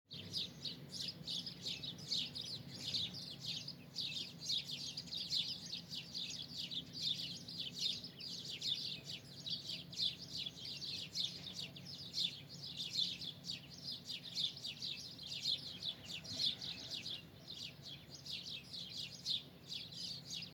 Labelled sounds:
Italian Sparrow (Passer italiae)
- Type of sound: song
- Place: San Giovanni in Fiore, Provincia di Cosenza, Calabria, Italy
- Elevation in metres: 1000
- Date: 2024-04-11 10:58